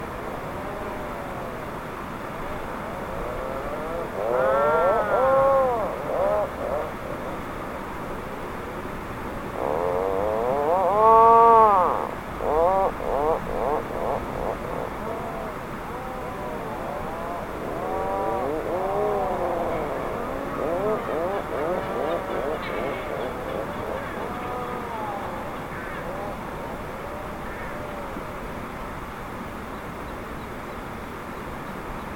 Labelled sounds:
Atlantic Puffin (Fratercula arctica)
- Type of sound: call
- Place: Skellig Michael, County Kerry, Ireland
- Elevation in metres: 100
- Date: 2021-07-26 22:00